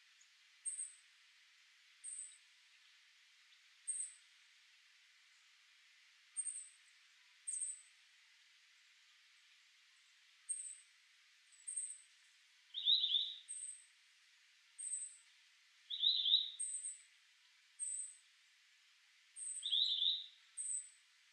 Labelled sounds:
Long-tailed Minivet (Pericrocotus ethologus)
- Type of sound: song